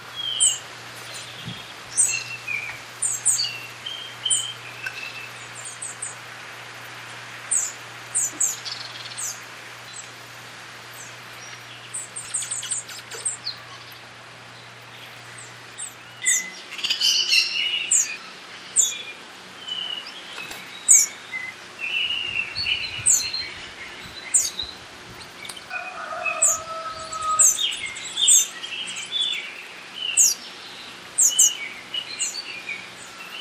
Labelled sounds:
Blue Dacnis (Dacnis cayana)
- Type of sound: call
- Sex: female, male
- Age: adult
- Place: Reserva do Setor Sítio de Recreio Caraíbas-Goiânia, Goiás, Brazil
- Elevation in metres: 750
- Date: 2021-07-23 10:40